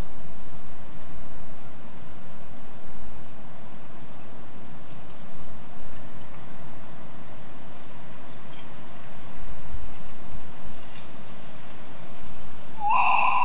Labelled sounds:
Tawny Owl (Strix aluco)